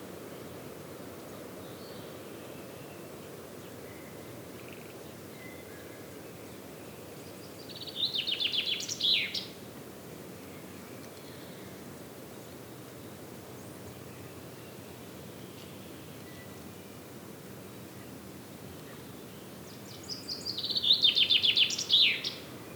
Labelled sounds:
Common Chaffinch (Fringilla coelebs)